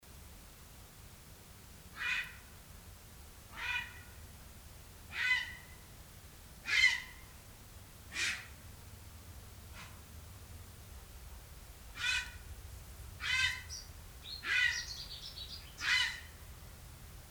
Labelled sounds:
Grey Heron (Ardea cinerea)
- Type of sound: call
- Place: Montargil, Ponte de Sor, Portalegre, Portugal
- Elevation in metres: 90
- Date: 2014-01-12 10:00